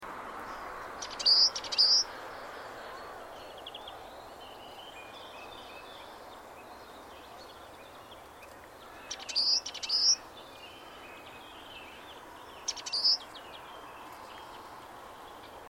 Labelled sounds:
Common Waxbill (Estrilda astrild)
- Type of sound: song
- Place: Paseo das Telleiras, Catoira, Pontevedra, Galicia, Spain
- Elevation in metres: 0
- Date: 2021-04-18 10:30